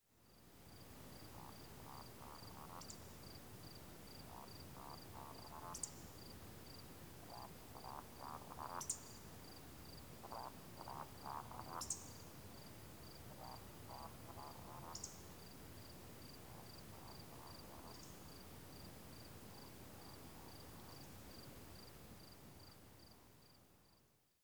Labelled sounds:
Eurasian Woodcock (Scolopax rusticola)
- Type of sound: song
- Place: Naturpark Stromberg-Heuchelberg, Baden-Württemberg, Germany
- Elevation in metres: 300
- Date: 2022-06-12 22:25
- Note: Extract of XC737132. Volume +10 dB. Equipment: Sony PCM-D100. Recording set Aberrant song of a Eurasian Woodcock Scolopax rusticola